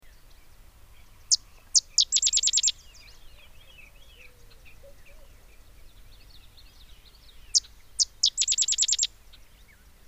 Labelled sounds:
Sedge Wren (Cistothorus stellaris)
- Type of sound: call, song
- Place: Lavell Township (near Zim), St. Louis County, Minnesota, United States
- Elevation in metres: 400
- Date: 2021-06-18 20:40